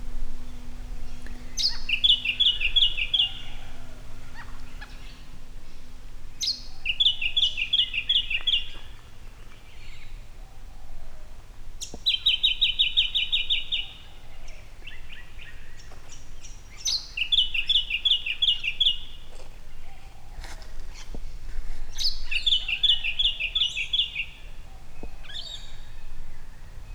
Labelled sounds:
Jacky Winter (Microeca fascinans)
- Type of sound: song
- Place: Murphy's Creek, Australia
- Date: 2022-10-09 15:30